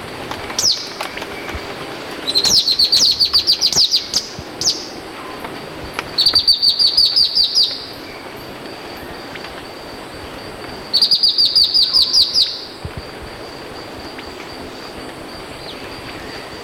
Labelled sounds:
Black-throated Antbird (Myrmophylax atrothorax)
- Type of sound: song